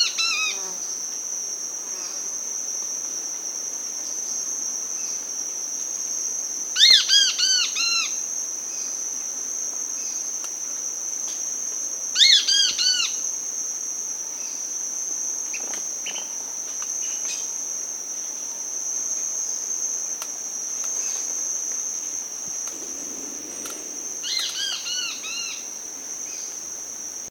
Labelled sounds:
Alagoas Antwren (Myrmotherula snowi)
- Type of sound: call